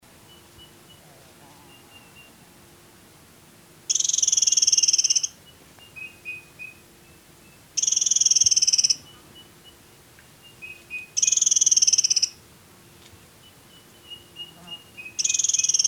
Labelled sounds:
Brown-rumped Tapaculo (Scytalopus latebricola)
- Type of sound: alarm call
- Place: Magdalena: San Lorenzo ridge, Sierra Nevada de Santa Marta, Colombia
- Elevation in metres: 2600
- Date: 2007-02-12 07:45
- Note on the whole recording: Humid forest. Krabbe (2008) cut 8. Tape reference: A 232-243